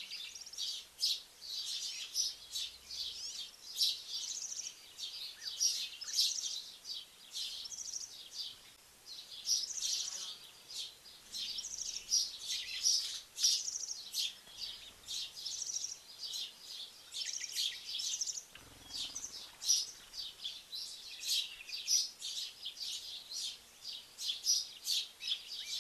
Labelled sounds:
House Sparrow (Passer domesticus)